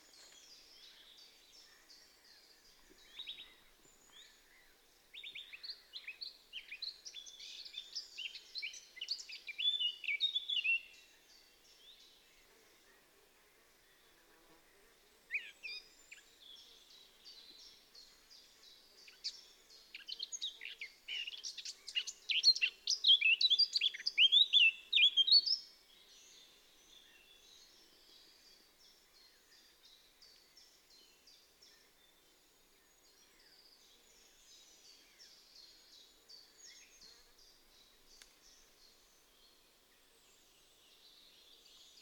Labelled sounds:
Eurasian Blackcap (Sylvia atricapilla)
- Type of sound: song